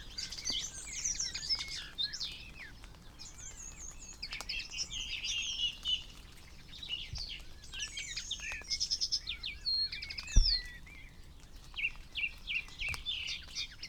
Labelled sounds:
Common Linnet (Linaria cannabina)
- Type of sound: song